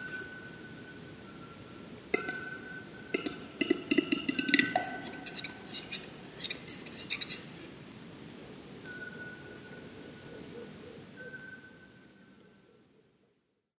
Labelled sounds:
Western Capercaillie (Tetrao urogallus)